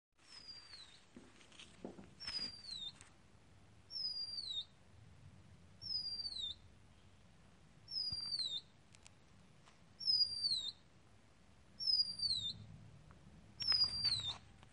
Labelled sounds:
Band-winged Nightjar (Systellura longirostris)
- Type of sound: song
- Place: Chía, Cundinamarca, Arte y Conservación Preserve, Colombia
- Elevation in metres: 3000
- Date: 2018-03-18 17:30